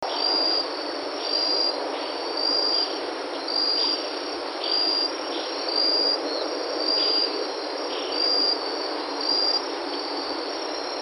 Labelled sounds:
Black-capped Donacobius (Donacobius atricapilla)
- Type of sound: call
- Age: adult
- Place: Três Lagoas, Três Lagoas, Mato Grosso do Sul, Brazil
- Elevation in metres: 320
- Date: 2019-07-28 05:30
- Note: FCF 2680